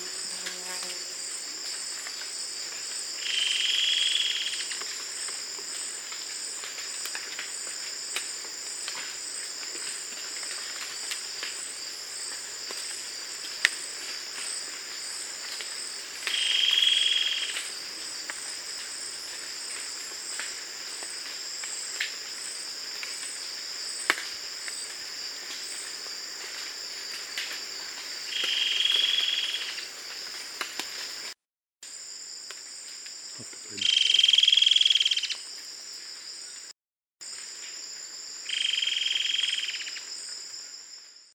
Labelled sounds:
Spot-throated Woodcreeper (Certhiasomus stictolaemus)
- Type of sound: song